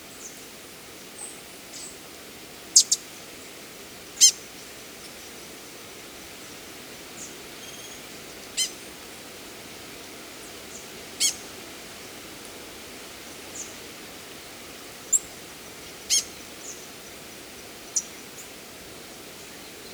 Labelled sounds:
Rufous-headed Tanager (Hemithraupis ruficapilla)
- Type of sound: call